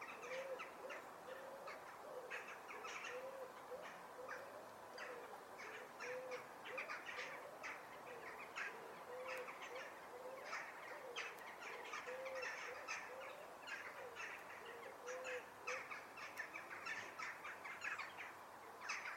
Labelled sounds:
Western Jackdaw (Coloeus monedula)